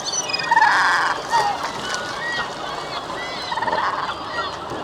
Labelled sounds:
Great Black-backed Gull (Larus marinus)
- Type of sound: begging call, call
- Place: Boulogne-sur-Mer, Pas-de-Calais, Nord-Pas-de-Calais Picardie, France
- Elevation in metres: 10
- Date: 2018-04-07 07:30